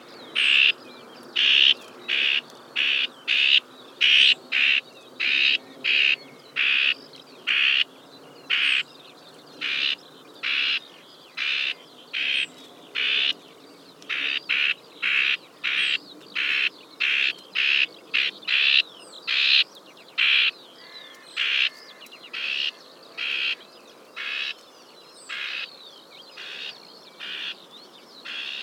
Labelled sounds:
Common Whitethroat (Curruca communis)
- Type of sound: alarm call
- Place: Buttsbury, Essex, England, United Kingdom
- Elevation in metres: 50
- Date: 2022-05-07 07:30
- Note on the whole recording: The bird was hidden in low bushes between a field and a country road